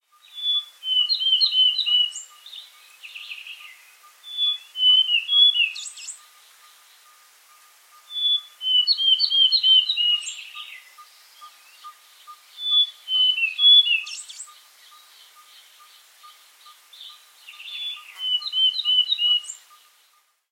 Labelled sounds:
Brown Scrub Robin (Cercotrichas signata)
- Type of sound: song
- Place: Ndlambe Local Municipality (near Kenton on Sea), Western District, Eastern Cape, South Africa
- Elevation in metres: 0
- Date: 2021-11-03 10:00
- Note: calling from within the forest in a valley